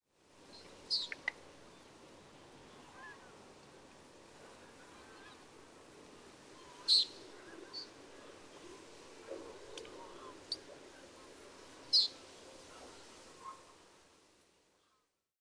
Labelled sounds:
Common Reed Bunting (Emberiza schoeniclus)
- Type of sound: call
- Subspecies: schoeniclus
- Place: Kiesgruben Burgliebenau, Sachsen-Anhalt, Germany
- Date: 2015-08-24